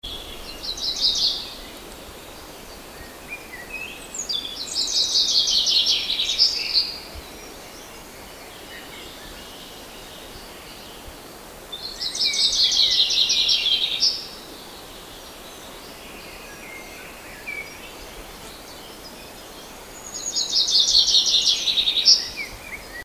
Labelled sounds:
Common Chaffinch (Fringilla coelebs)
- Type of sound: song
- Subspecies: coelebs
- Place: Domaine du Rey, Lignairolles, France
- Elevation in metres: 300
- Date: 2011-05-09